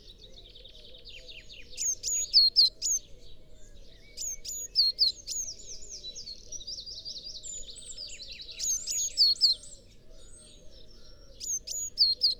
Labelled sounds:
Eurasian Blue Tit (Cyanistes caeruleus)
- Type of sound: call